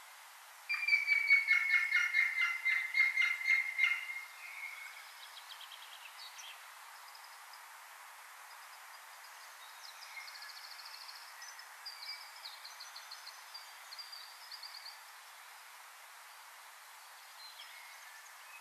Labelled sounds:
Grey-headed Woodpecker (Picus canus)